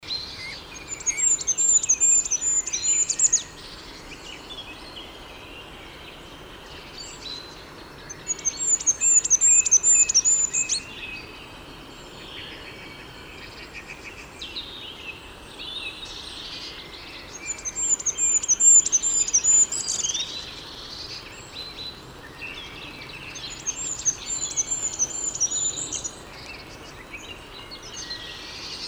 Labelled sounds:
Goldcrest (Regulus regulus)
- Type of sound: song
- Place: Lonnekerberg-West, Enschede, Overijssel, Netherlands
- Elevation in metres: 50
- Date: 2019-03-23 09:14